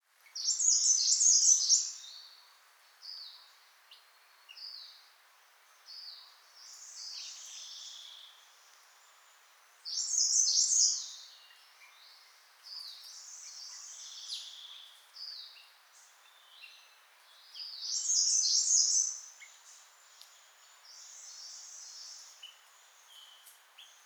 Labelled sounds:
Davison's Leaf Warbler (Phylloscopus intensior)
- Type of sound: song
- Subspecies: muleyitensis
- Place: KM 34.5 Trail, Doi Inthanon National Park, Thailand
- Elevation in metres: 1600
- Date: 2021-12-28 11:30